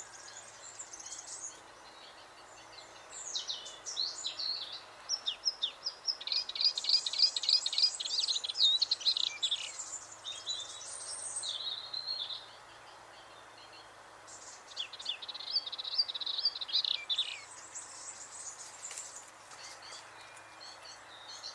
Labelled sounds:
Melodious Warbler (Hippolais polyglotta)